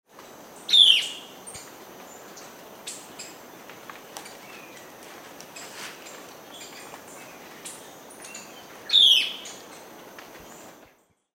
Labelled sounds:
Scarlet-rumped Cacique (Cacicus microrhynchus)
- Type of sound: call
- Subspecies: pacificus
- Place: Reserva Los Cedros, Imbabura, Ecuador
- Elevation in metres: 1350
- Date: 2008-06-21 09:30
- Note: Recorded up to about 1450m at this site